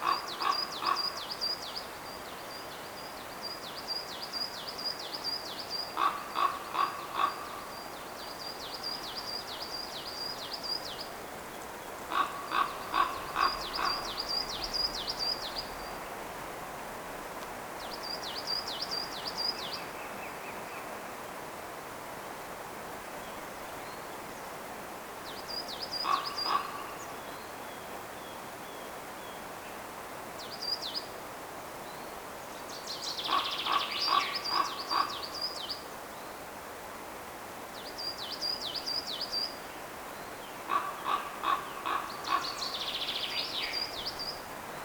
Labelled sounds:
Northern Raven (Corvus corax)